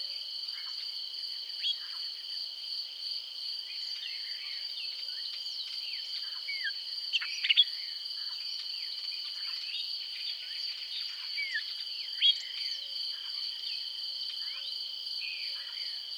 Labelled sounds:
Hooded Oriole (Icterus cucullatus)